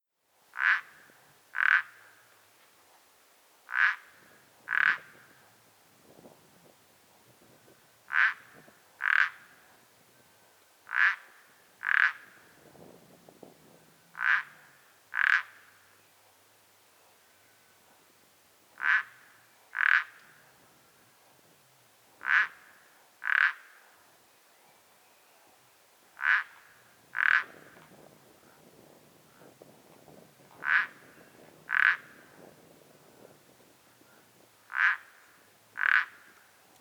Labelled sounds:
Parsley Frog (Pelodytes punctatus)
- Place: Le Bar-sur-Loup, Alpes-Maritimes, Provence-Alpes-Côte d'Azur, France
- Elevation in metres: 650
- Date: 2015-05-07 22:00
- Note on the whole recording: Pelodytes punctatus. High-pass filtered (500Hz, 12dB)